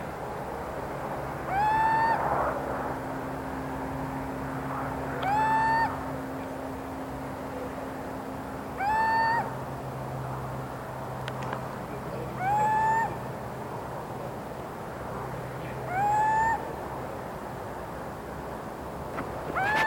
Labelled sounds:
Little Owl (Athene noctua)
- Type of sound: call
- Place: Zabrze, Zabrze, śląskie, Poland
- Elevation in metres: 20
- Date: 2015-05-10 23:00